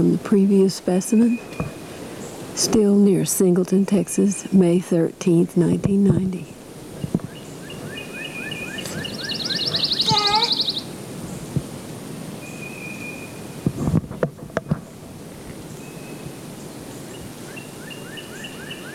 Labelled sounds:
Pine Warbler (Setophaga pinus)
- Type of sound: song